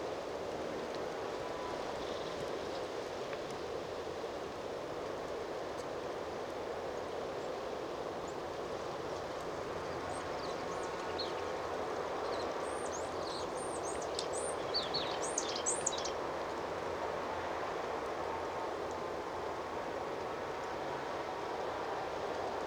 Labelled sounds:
European Crested Tit (Lophophanes cristatus)